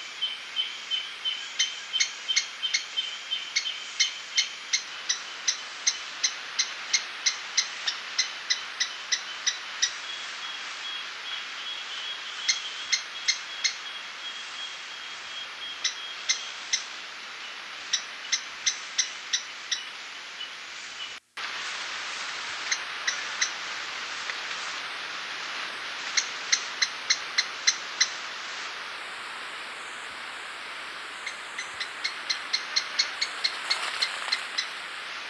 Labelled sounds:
Helmeted Pygmy Tyrant (Lophotriccus galeatus)
- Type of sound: call